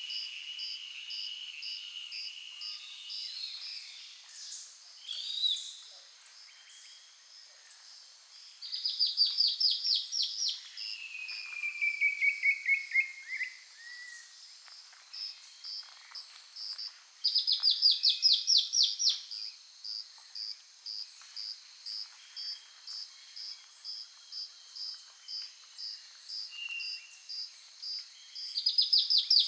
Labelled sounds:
Black-throated Antbird (Myrmophylax atrothorax)
- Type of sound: song